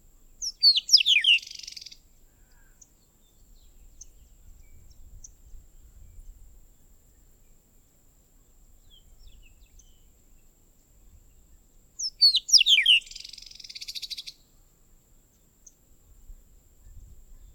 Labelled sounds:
Eastern Meadowlark (Sturnella magna)